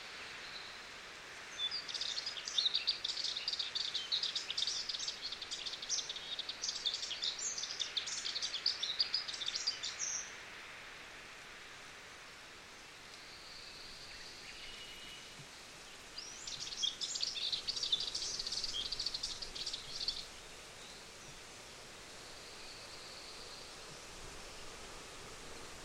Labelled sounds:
Eastern Subalpine Warbler (Curruca cantillans)
- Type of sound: song